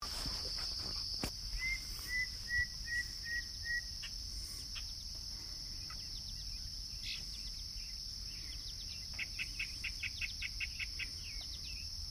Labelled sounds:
Yellow-breasted Chat (Icteria virens)
- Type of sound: call, song
- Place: Bombay Hook NWR, Kent, Delaware, United States
- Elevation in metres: 0
- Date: 2017-06-26 07:30